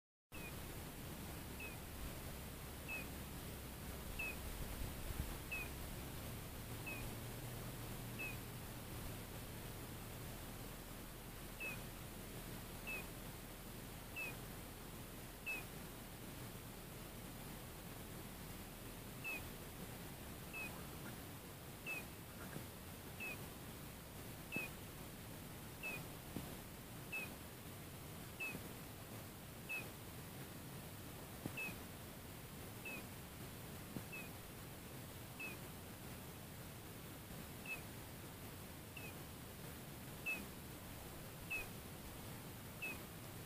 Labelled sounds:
Collared Crescentchest (Melanopareia torquata)
- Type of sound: song
- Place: Parque Nacional Serra da Canastra, São Roque de Minas, MG, Brazil
- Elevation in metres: 800
- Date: 2014-07-04 17:00